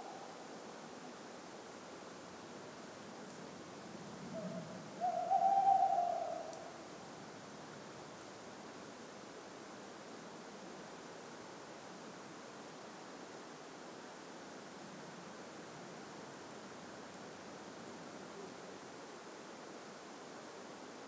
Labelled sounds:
Tawny Owl (Strix aluco)
- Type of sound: song